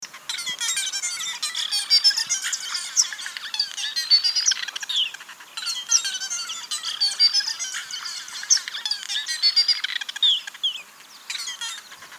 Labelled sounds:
Lesser Masked Weaver (Ploceus intermedius)
- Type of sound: call, song
- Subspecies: intermedius
- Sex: male
- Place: Road past Engikaret, Monduli, Arusha Region, Tanzania
- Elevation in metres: 1400
- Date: 2017-11-12 10:07